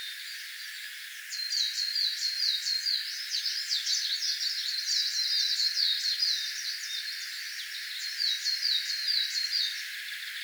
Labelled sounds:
Great Tit (Parus major)
- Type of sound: song